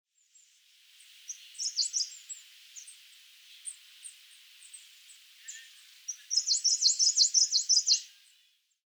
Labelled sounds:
Blyth's Leaf Warbler (Phylloscopus reguloides)
- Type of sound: song
- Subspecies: reguloides
- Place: Yulong Snow Mountain, Lijiang, Yunnan, China
- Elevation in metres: 5400
- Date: 2021-07-10 13:00